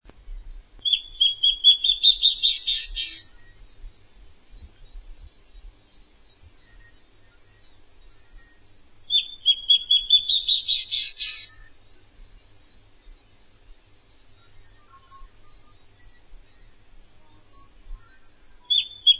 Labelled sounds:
Guianan Warbling Antbird (Hypocnemis cantator)
- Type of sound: call, song
- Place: La Escalera - Canaima National Park - Venezuela, Venezuela
- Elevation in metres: 1400
- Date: 2007-05-23 09:00
- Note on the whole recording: Mistery bird calling from a tree